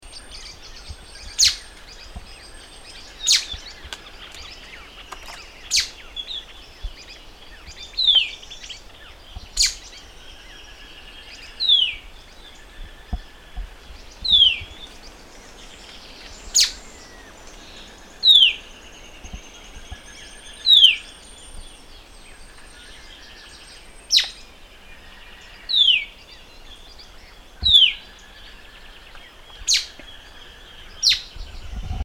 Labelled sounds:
Slender Antbird (Rhopornis ardesiacus)
- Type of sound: call
- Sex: female, male
- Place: Milagres, Milagres, Bahia, Brazil
- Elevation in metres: 750
- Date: 2015-10-31 08:30